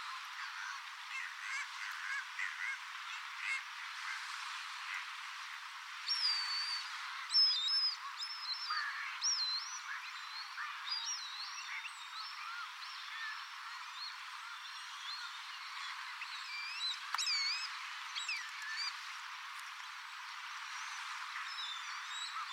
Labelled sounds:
Swinhoe's Storm Petrel (Hydrobates monorhis)